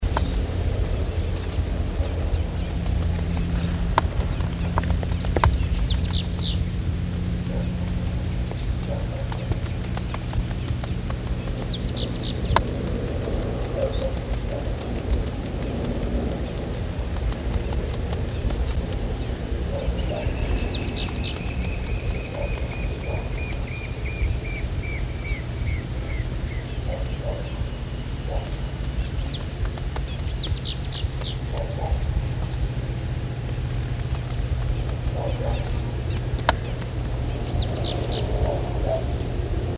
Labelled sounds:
Tumbes Sparrow (Rhynchospiza stolzmanni)
- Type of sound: call
- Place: Loja: 2 km SW Catamayo (La Toma), Ecuador
- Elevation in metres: 1250
- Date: 2003-03-24